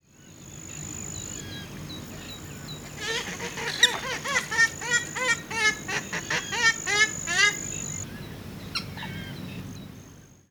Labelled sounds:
Western Swamphen (Porphyrio porphyrio)
- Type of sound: call
- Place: Marjal dels Moros (Sagunt), Valencia, Comunidad Valenciana, Spain
- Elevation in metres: 0
- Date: 2020-06-23 06:23